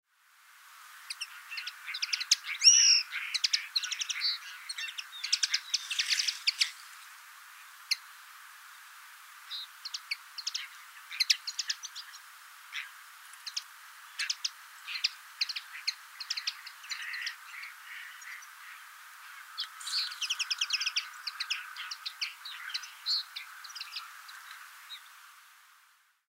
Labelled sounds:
Common Linnet (Linaria cannabina)
- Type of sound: call, flight call
- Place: Buytenpark dgp, Zoetermeer, ZH, Netherlands
- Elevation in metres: -5
- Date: 2011-09-02 08:35